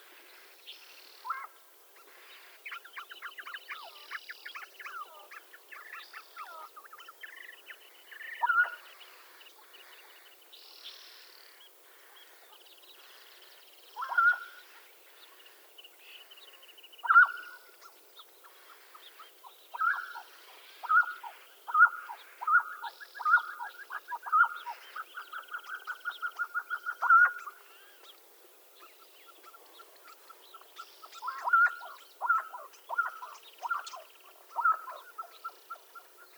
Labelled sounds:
Mountain Quail (Oreortyx pictus)